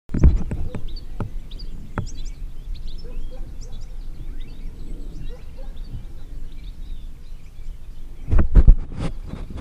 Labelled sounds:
European Goldfinch (Carduelis carduelis)
- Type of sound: flight call
- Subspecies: parva
- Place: lora del río, sevilla, andalucía, Spain
- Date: 2014-02-27
- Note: Mediterranean mixed forest with much bush too. bosque mediterráneo de olivos, encinas y pinos con gran cantidad de matorral de jara, mirto y otras especies